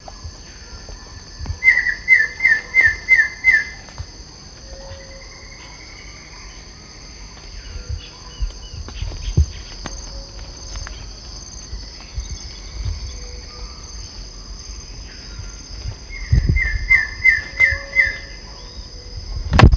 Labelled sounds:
Goeldi's Antbird (Percnostola goeldii)
- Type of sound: song
- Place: Cocha Cashu Biological Station, Manu National Park, Peru
- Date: 2001-08-23
- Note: series of two songs. Habitat: Evergreen lowland forest, Flood plain forest. Ref: CC3B350